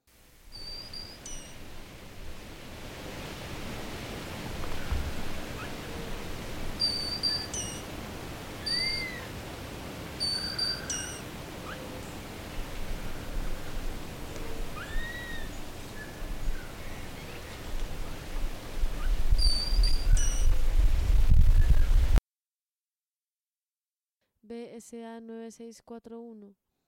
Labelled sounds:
Red-billed Emerald (Chlorostilbon gibsoni)
- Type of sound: song
- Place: Ecoparque Los Besotes, Valledupar, Cesar, Colombia
- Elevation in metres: 500
- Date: 2002-10-11